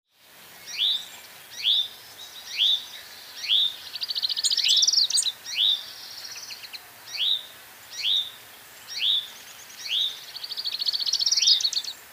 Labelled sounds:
Hutton's Vireo (Vireo huttoni)
- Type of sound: song
- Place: Bird and Butterfly Garden, Tijuana River Valley Regional Park, San Diego Co, California, United States
- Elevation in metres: 10
- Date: 2012-03-03 11:50